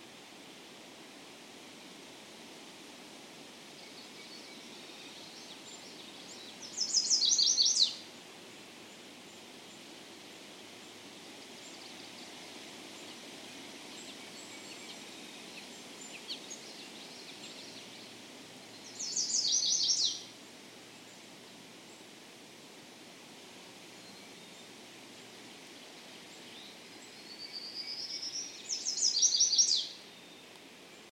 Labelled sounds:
Chestnut-sided Warbler (Setophaga pensylvanica)
- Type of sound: song